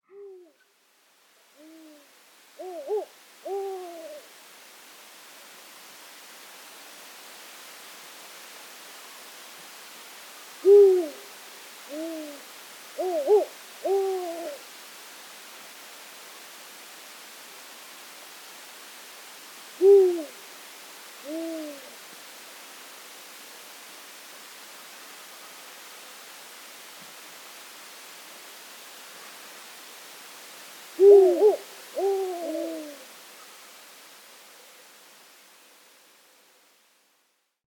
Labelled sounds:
Spotted Eagle-Owl (Bubo africanus)
- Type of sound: call
- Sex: female, male
- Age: adult
- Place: City of Matlosana (near Klerksdorp), Southern DC, North West, South Africa
- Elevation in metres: 1400
- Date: 2021-07-04 05:30
- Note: Calling from edge of camping ground